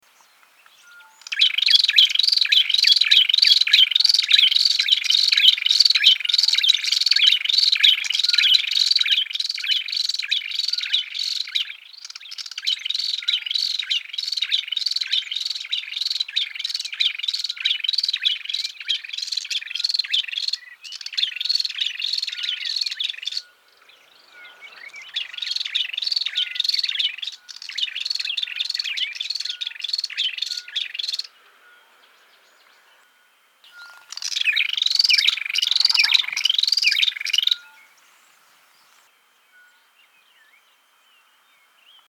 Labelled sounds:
Hunter's Cisticola (Cisticola hunteri)
- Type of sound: song
- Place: Ngorongoro crater rim, picnic site, Arusha Region, Tanzania
- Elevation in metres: 2300
- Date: 2017-11-05 07:21